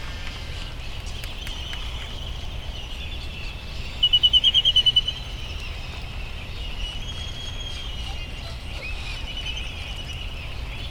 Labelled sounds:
Laysan Albatross (Phoebastria immutabilis)